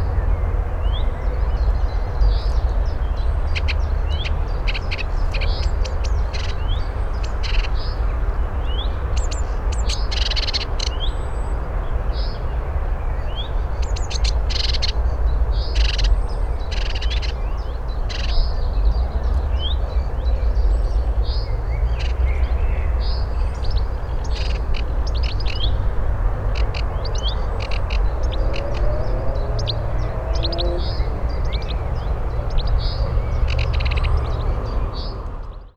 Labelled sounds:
Sedge Warbler (Acrocephalus schoenobaenus)